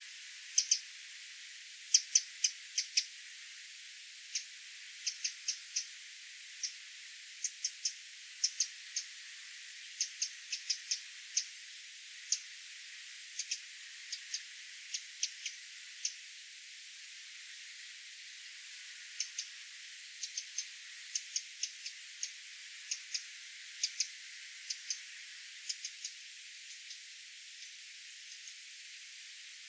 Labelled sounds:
Eurasian Wren (Troglodytes troglodytes)
- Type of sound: call
- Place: Siebentischwald, Augsburg, Bavarian Swabia, Bavaria, Germany
- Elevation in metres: 500
- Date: 2014-12-16 11:00